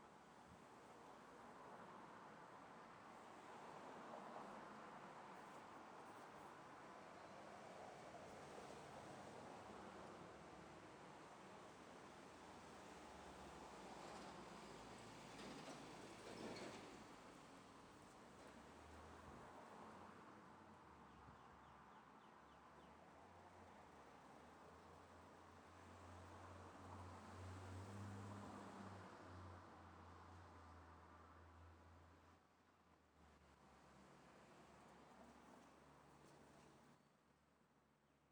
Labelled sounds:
Common Myna (Acridotheres tristis)
- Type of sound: song